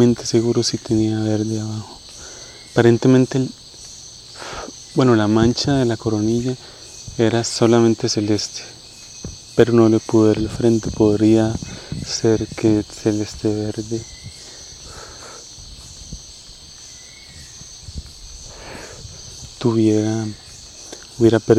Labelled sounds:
Long-billed Hermit (Phaethornis longirostris)
- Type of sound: song